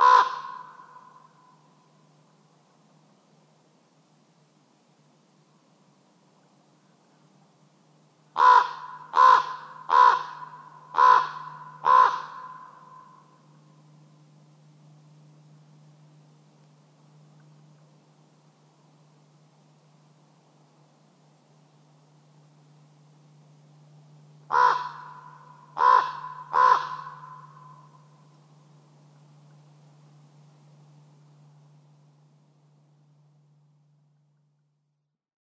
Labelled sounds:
Northern Raven (Corvus corax)
- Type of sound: call